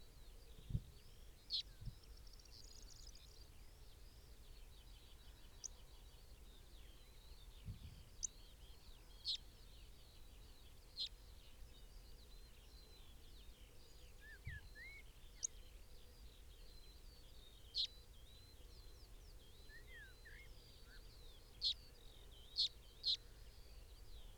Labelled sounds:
Corn Bunting (Emberiza calandra)
- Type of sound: call
- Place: Ryedale District (near Helperthorpe), North Yorkshire, England, United Kingdom
- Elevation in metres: 90
- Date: 2015-06-20 06:49